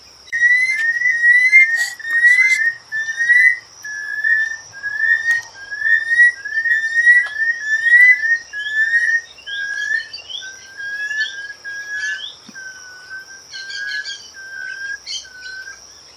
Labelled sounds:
Uniform Crake (Amaurolimnas concolor)
- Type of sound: song
- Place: Setor Samambaia, mata seca, perto da UFG-Agronomia, Goiânia-Goiás, Brazil
- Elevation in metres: 750
- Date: 2019-02-11 7:10